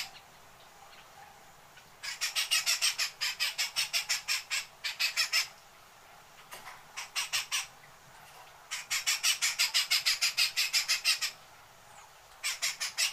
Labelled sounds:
Rufous-backed Wren (Campylorhynchus capistratus)
- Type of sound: song